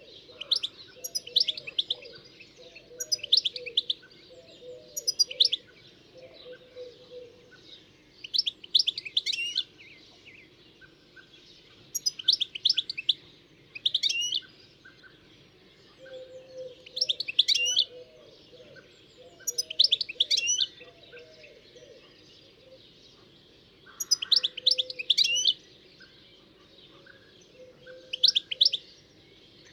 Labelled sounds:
European Goldfinch (Carduelis carduelis)
- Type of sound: call